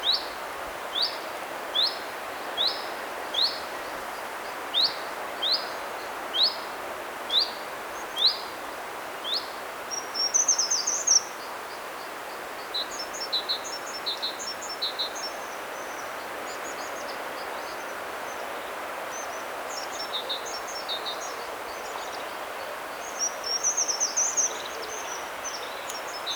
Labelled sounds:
Common Chiffchaff (Phylloscopus collybita)
- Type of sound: call
- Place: Monte Gordo, Vila Real de Santo António, Faro, Portugal
- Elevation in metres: 0
- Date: 2019-02-28 16:22